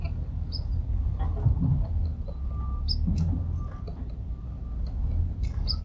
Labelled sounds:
White-throated Sparrow (Zonotrichia albicollis)
- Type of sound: call
- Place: Arrondissement de Brest (near Ushant), Finistere, Brittany, France
- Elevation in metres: 40
- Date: 2021-10-20 13:30